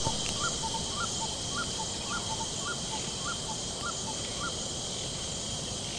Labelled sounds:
Black-collared Barbet (Lybius torquatus)
- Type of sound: song
- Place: Hwange, Matabeleland North, Zimbabwe
- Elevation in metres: 950
- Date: 2014-11-17 19:00